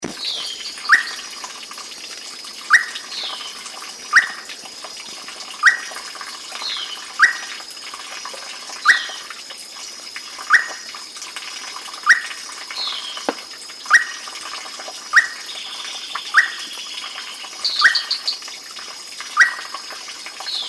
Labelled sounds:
Short-tailed Antthrush (Chamaeza campanisona)
- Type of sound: call
- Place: Serra de Baturite, Ceara, Brazil
- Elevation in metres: 550
- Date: 1998-03-17 06:24